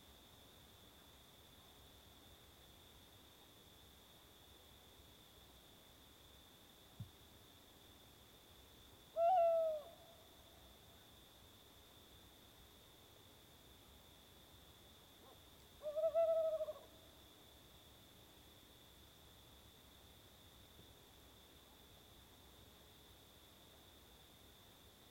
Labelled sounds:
Tawny Owl (Strix aluco)
- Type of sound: song